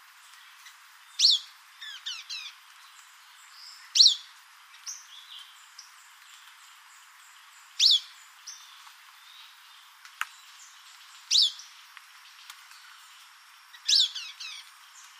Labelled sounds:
Unicolored Antwren (Myrmotherula unicolor)
- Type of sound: call
- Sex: male
- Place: Green Trail, Reserva Ecológica de Guapiaçu, RJ, Brazil
- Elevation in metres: 170
- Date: 2015-11-04 07:00